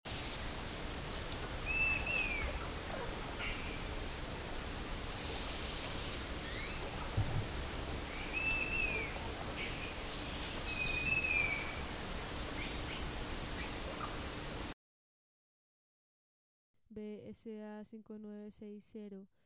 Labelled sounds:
Yellow-crowned Tyrannulet (Tyrannulus elatus)
- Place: PNN Chiribiquete, cunaré- Amú, Colombia
- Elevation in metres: 350
- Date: 2001-01-02